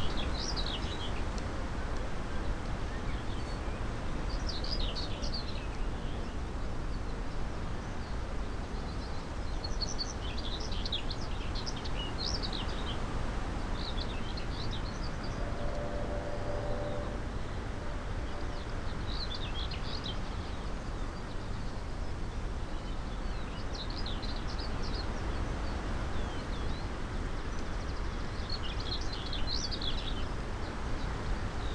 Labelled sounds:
Common Chiffchaff (Phylloscopus collybita)